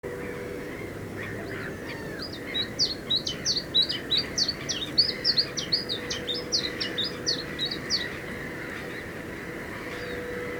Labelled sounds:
Common Chiffchaff (Phylloscopus collybita)
- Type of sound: song
- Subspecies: tristis
- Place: Novocheboksarsk, gorod Novocheboksarsk, Chuvash Republic, Russian Federation
- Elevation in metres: 60
- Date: 2016-04-24 08:30